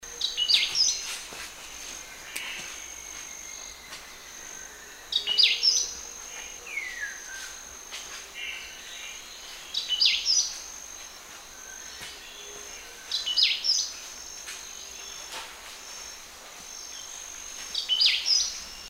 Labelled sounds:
Orange-billed Nightingale-Thrush (Catharus aurantiirostris)
- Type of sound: song
- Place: Los Tarrales, Guatemala
- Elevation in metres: 1200
- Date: 2013-03-07 15:30